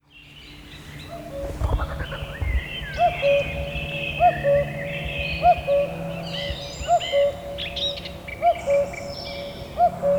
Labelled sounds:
Common Cuckoo (Cuculus canorus)
- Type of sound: call, song
- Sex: male
- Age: adult
- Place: Naturpark Stromberg-Heuchelberg, Baden-Württemberg, Germany
- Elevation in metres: 300
- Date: 2020-05-09 21:02
- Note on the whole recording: Volume +10 dB